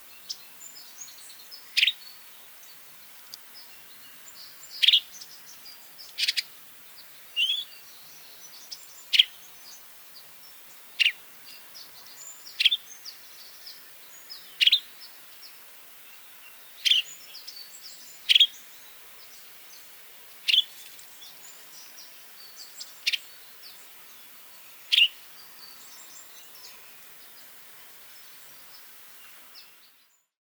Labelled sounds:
Western Tanager (Piranga ludoviciana)
- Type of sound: call